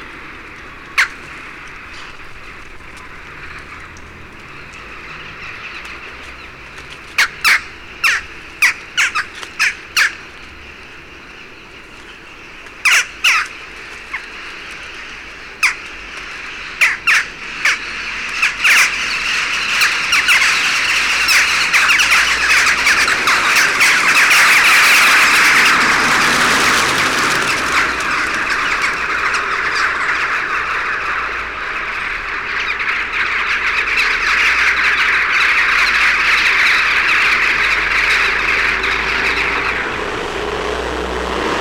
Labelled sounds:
Western Jackdaw (Coloeus monedula)